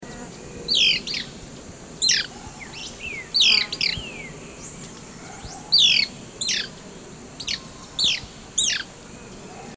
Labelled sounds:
White-bearded Manakin (Manacus manacus)
- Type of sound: call
- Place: Bellavista reserve, Victoria, Caldas, Colombia
- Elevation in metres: 1000
- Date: 2017-08-10 10:00